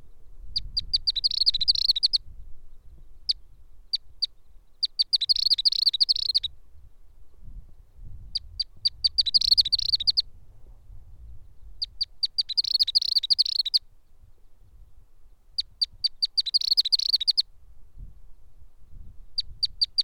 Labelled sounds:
Buff-winged Cinclodes (Cinclodes fuscus)
- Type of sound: song